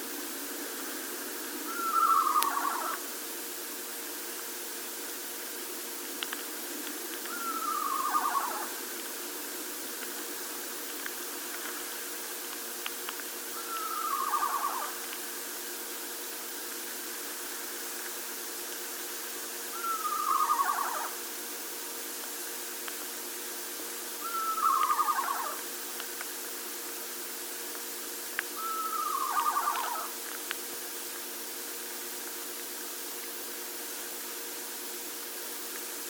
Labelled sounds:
Eastern Screech Owl (Megascops asio)
- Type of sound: song